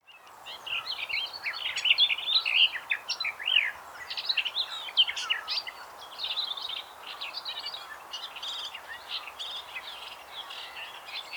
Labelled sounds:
Garden Warbler (Sylvia borin)
- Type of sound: song, subsong
- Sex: male
- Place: Coombe Country park, Coventry, Warwickshire, England, United Kingdom
- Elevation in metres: 80
- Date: 2021-04-26 15:40